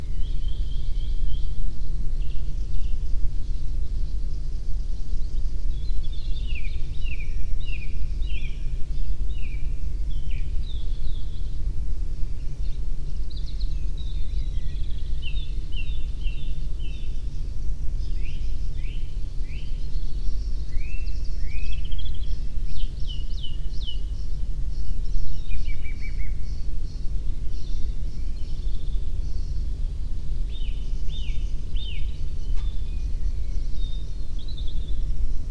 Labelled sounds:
Song Thrush (Turdus philomelos)
- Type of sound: dawn song
- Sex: male
- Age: adult
- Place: Rosslare Harbour, Wexford, County Wexford, Ireland
- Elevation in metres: 20
- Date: 2022-05-14 06:00